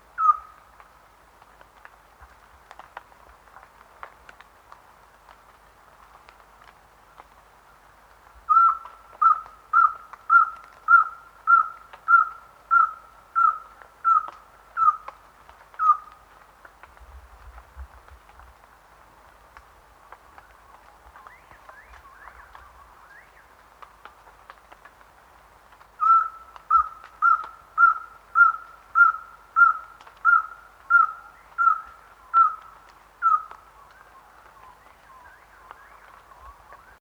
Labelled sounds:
Pale-billed Antpitta (Grallaria carrikeri)
- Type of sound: song